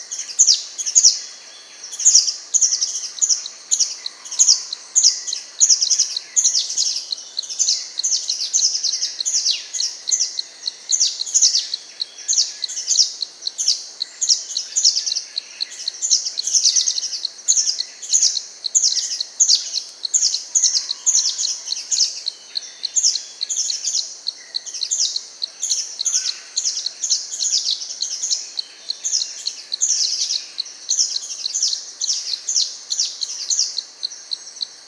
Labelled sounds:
Scaly-crowned Babbler (Malacopteron cinereum)
- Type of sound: alarm call
- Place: Dong Nai, Tân Phú, Đồng Nai, Vietnam
- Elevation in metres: 140
- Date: 2018-03-22 07:00
- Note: Three excited birds inside primary forest